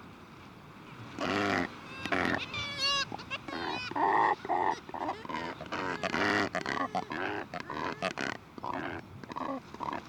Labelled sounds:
European Shag (Gulosus aristotelis)
- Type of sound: call